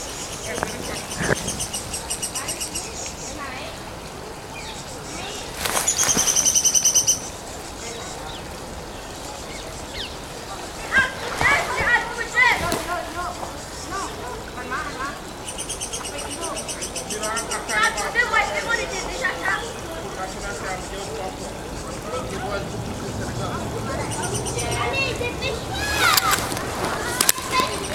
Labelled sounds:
Lesser Spotted Woodpecker (Dryobates minor)
- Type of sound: begging call
- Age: juvenile
- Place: La Courneuve, France
- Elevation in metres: 40
- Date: 2022-05-22 16:00
- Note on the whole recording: cri au nid - in the nest